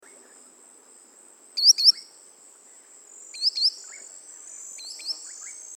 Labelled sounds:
Solitary Sandpiper (Tringa solitaria)
- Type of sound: call
- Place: Peninsula Atalaya, Ucayali Region, Peru
- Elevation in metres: 220
- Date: 2013-09-26 16:35
- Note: Call in flight. Highpass 300Hz, volume up